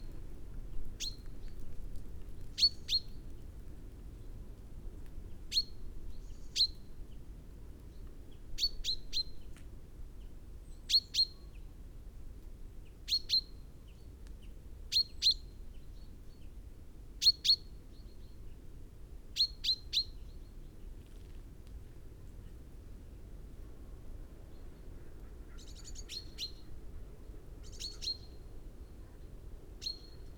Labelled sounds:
Common Chaffinch (Fringilla coelebs)
- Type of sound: call
- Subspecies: coelebs
- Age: adult
- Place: Ryedale District (near Helperthorpe), North Yorkshire, England, United Kingdom
- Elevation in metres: 80
- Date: 2021-01-27 08:05